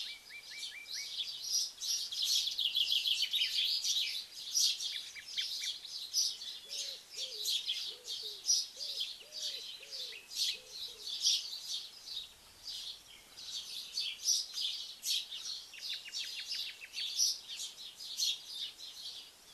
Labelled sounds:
House Sparrow (Passer domesticus)